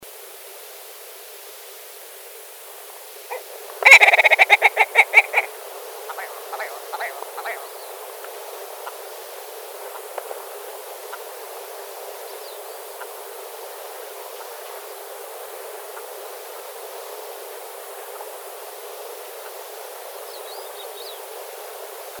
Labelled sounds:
Willow Ptarmigan (Lagopus lagopus)
- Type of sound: song
- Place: Safety Lagoon Rd, Nome, AK, United States
- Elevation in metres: 5
- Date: 1999-06-13 23:40
- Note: Flight song followed by quieter 'to-BAY-go' vocalizations once landed, as well as single 'cut' calls. In Salix and open beach tundra